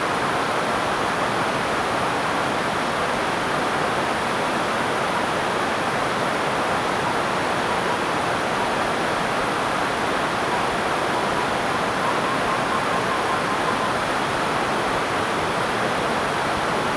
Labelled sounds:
Collared Owlet (Taenioptynx brodiei)
- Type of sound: call, song
- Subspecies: pardalotus
- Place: Giant Camphor Tree, Nantou County, Taiwan Province, Taiwan
- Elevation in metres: 1300
- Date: 2018-11-11 05:31